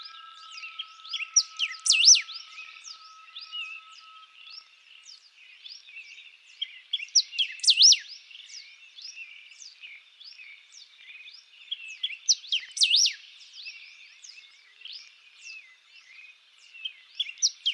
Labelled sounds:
Golden-billed Saltator (Saltator aurantiirostris)
- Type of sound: dawn song